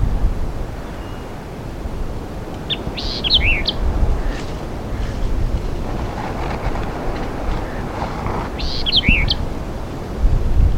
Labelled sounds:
White-eyed Vireo (Vireo griseus)
- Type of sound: song